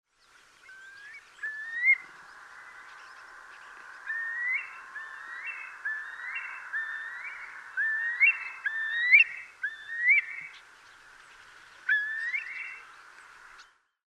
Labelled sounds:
Eurasian Curlew (Numenius arquata)
- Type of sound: call, flight call
- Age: adult
- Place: Ostrołęka County, Masovian Voivodeship, Poland
- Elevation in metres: 90
- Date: 2020-04-20 19:30